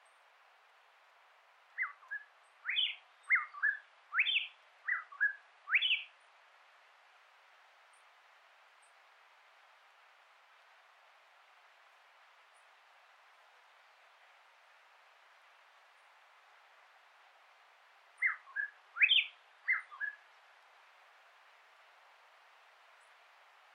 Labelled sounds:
Plain-tailed Wren (Pheugopedius euophrys)
- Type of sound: duet
- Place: Belisario Quevedo (near Quito), Metropolitan District of Quito, Pichincha, Ecuador
- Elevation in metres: 3200
- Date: 2016-01-28 09:30